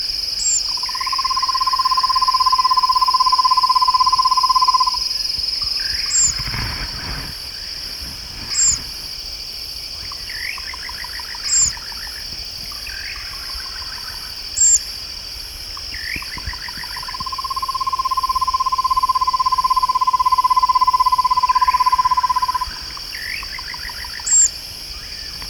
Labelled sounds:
Buff-fronted Owl (Aegolius harrisii)
- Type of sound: alarm call
- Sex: male
- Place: Brasília DF., Brazil
- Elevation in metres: 1000
- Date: 2016-09-15 09:00
- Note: Indivíduo vocalizando próximo ao seu ninho. Filhote piando faminto dentro de um oco de palmeira ainda vegetando tipo macaúba ( Acrocomia aculeata) - Início de Noite de Lua cheia, Mata de cerradão com grotas acentuadas , Brasilia DF. - - Agradecimentos sinceros aos biólogos Jonatas Silva - DF , Fernanda Fernandex DF e André Grassi TO